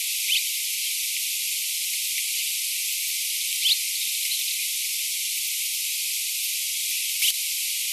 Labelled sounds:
Red-rumped Swallow (Cecropis daurica)
- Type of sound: flight call
- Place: Los Filabres-Tabernas (near Tabernas), Almería, Andalusia, Spain
- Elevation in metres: 440
- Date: 2014-05-07 15:30